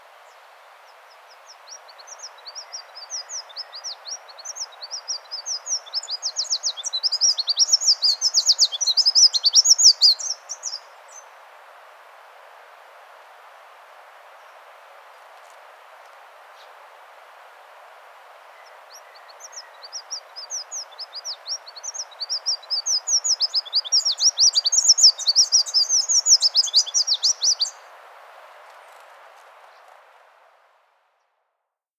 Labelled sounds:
Spectacled Whitestart (Myioborus melanocephalus)
- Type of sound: song
- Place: Provincia de Napo, Ecuador
- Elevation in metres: 3300
- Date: 2017-09-12 07:00